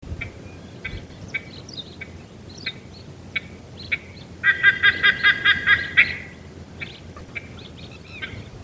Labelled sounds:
White-bellied Sea Eagle (Haliaeetus leucogaster)
- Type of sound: call
- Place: Nr BITS Pilani, Goa Campus, Sancoale, South Goa., India
- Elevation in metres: 70
- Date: 2014-06-29 09:30
- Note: Four Sea eagles Adult males/Female & sub adult(?) were perching on eucalyptus tree